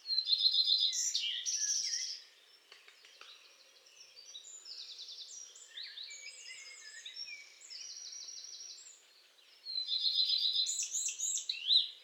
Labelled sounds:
Common Redstart (Phoenicurus phoenicurus)
- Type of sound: song